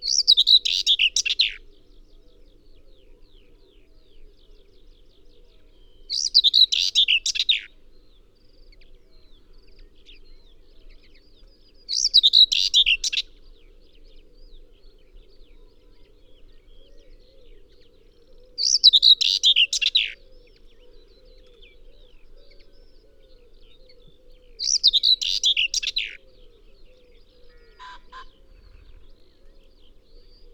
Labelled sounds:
Common Whitethroat (Curruca communis)
- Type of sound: song